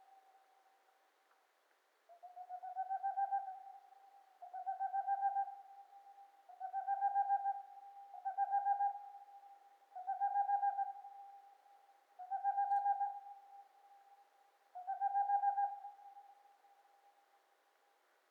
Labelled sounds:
Boreal Owl (Aegolius funereus)
- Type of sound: song